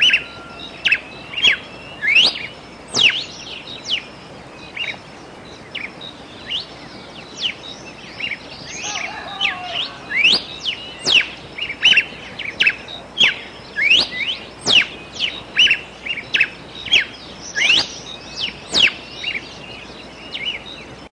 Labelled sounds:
Red-cowled Cardinal (Paroaria dominicana)
- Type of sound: song